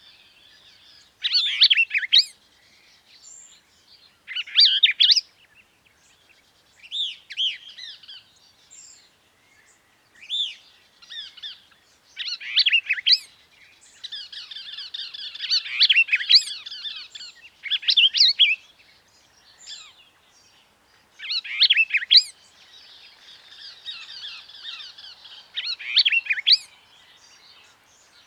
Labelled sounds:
Slaty Vireo (Vireo brevipennis)
- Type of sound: song